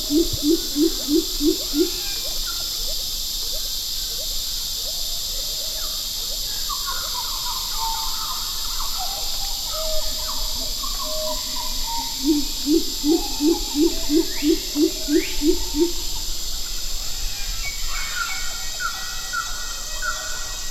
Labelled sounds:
Biak Coucal (Centropus chalybeus)
- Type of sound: song